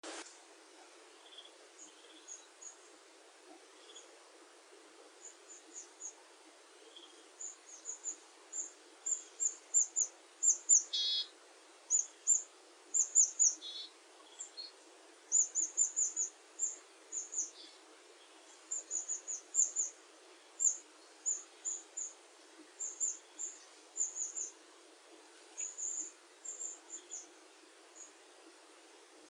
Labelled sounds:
Willow Tit (Poecile montanus)
- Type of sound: call
- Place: Augsburg, Siebenbrunn-Süd north, Germany
- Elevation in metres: 500
- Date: 2017-10-13 13:30